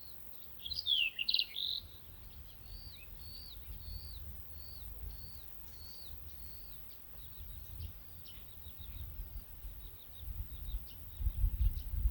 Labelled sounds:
Black-headed Bunting (Emberiza melanocephala)
- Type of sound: song